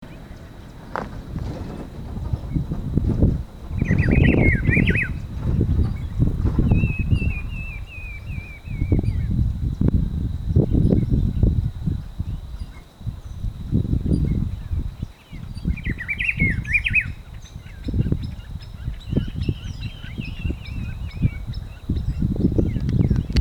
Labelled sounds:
Rufous-browed Peppershrike (Cyclarhis gujanensis)
- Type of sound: call, duet, song
- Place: Laguna Villa Royal, Caserío La Paz, Honduras
- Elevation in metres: 1000
- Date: 2017-04-13 10:00